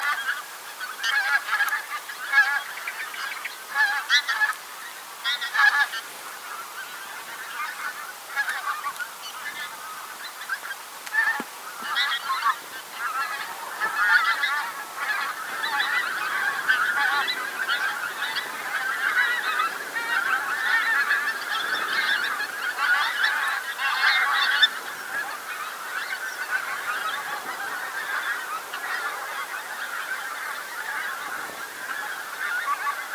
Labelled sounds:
Pink-footed Goose (Anser brachyrhynchus)
- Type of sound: call
- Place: Norfolk, United Kingdom
- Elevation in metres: 20
- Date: 2011-12-11
- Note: calls of small flock of birds flying over with single calls discernable